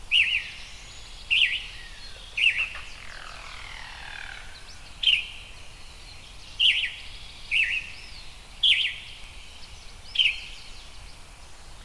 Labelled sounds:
Flame-colored Tanager (Piranga bidentata)
- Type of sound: song